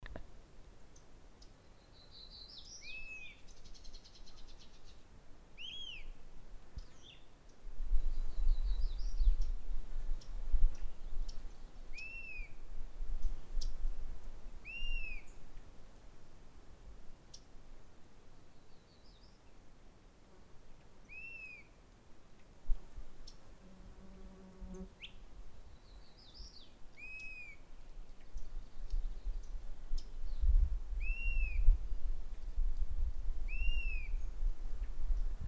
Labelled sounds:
Dusky-capped Flycatcher (Myiarchus tuberculifer)
- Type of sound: call, song
- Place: Huachuca Canyon, Cochise County, Arizona, United States
- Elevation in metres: 1800
- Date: 2017-04-10 10:30